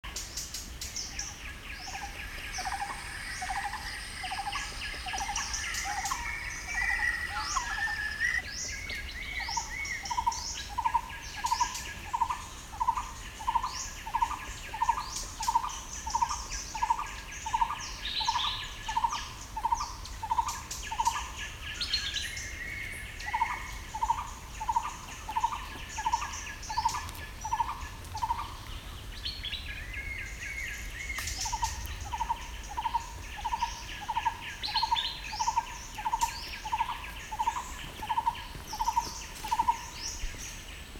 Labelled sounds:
Green-eared Barbet (Psilopogon faiostrictus)
- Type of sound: song
- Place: Kaeng Krachen National Park, Khao Pakarang, KM 7-12, Phetchaburi, Thailand
- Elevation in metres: 340
- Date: 2019-01-07 09:00